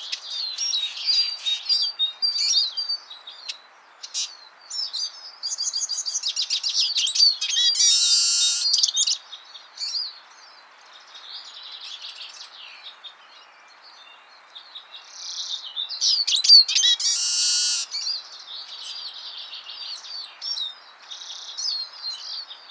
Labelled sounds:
Eurasian Siskin (Spinus spinus)